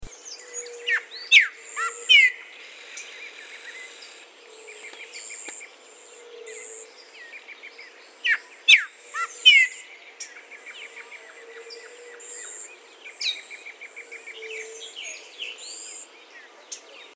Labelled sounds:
Blue-grey Saltator (Saltator coerulescens)
- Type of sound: song
- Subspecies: brewsteri
- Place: Reserva Montecano, Falcon, Venezuela
- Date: 2006-12-18 07:10